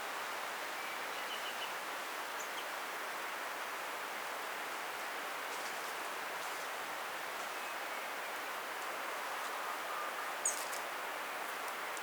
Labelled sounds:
Common Chaffinch (Fringilla coelebs)
- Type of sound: call